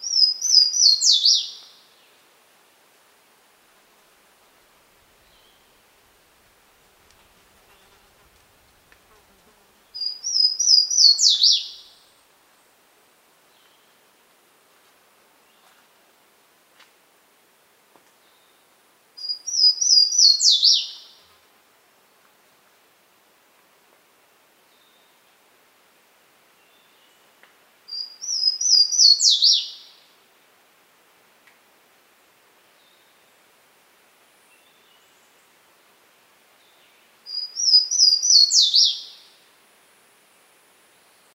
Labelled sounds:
Swainson's Warbler (Limnothlypis swainsonii)
- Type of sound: song